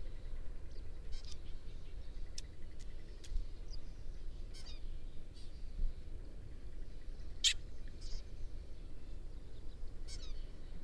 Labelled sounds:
Trumpeter Finch (Bucanetes githagineus)